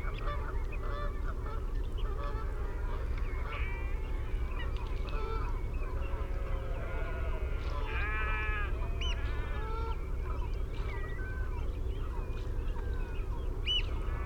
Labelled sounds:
Canada Goose (Branta canadensis)
- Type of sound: call